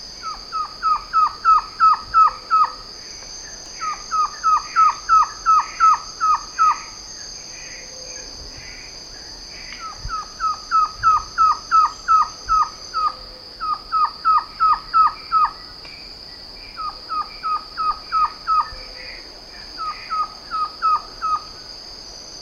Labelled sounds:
Green-backed Trogon (Trogon viridis)
- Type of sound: song